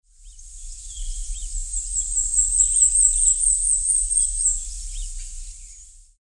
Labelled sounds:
Brown-capped Whitestart (Myioborus brunniceps)
- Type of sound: song
- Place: Villa General Belgrano, Cordoba, Argentina
- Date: 2002-12-29